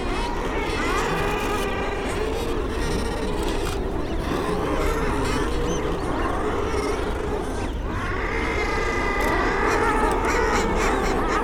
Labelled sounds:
Common Murre (Uria aalge)